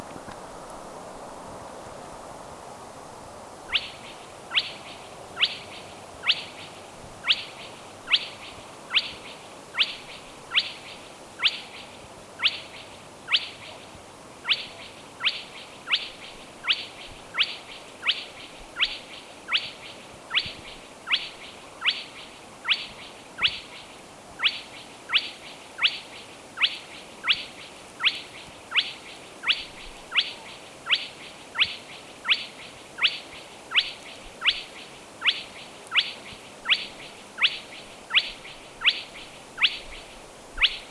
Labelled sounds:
Spotted Crake (Porzana porzana)
- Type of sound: song
- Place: Främsbacka, Falun, Dalarnas län, Sweden
- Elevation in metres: 110
- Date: 2019-05-23 23:10
- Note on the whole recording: Recording HP-filtered at 200 Hz 12dB/oct . Calm late dusk. Marshland in conection with lake Hosjön